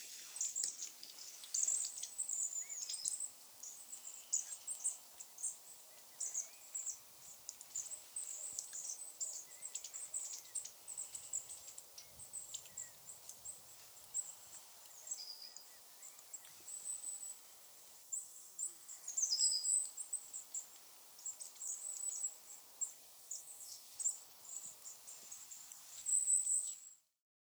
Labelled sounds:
Long-tailed Tit (Aegithalos caudatus)